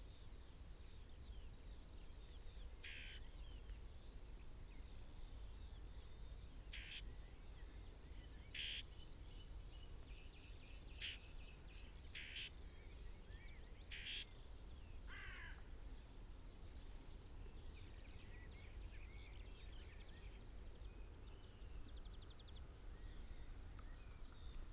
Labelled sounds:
Common Whitethroat (Curruca communis)
- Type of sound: song